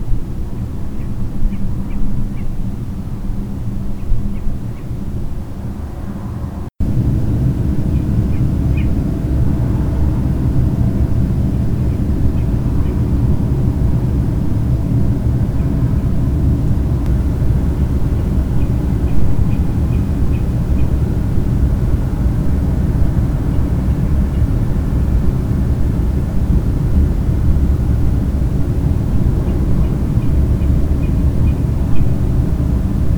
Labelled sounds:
Tawny Owl (Strix aluco)
- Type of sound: flight call, nocturnal flight call
- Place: Tarnos, Landes, Nouvelle-Aquitaine, France
- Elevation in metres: 40
- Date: 2018-04-21 01:00
- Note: probably a juv